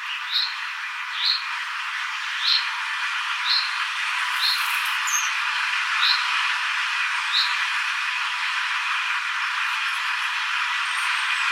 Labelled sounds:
Common Chaffinch (Fringilla coelebs)
- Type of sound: alarm call